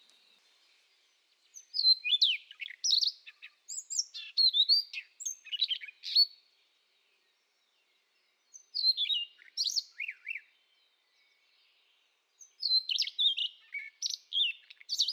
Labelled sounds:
Siberian Rubythroat (Calliope calliope)
- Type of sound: song
- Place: Road to Teplie Ozera, Irkutsk Oblast, Russian Federation
- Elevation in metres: 480
- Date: 2019-06-21 05:00